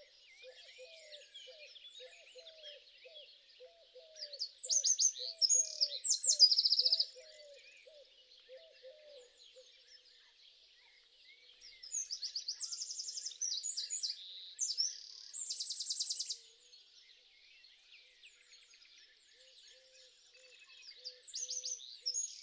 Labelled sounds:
Common Blackbird (Turdus merula)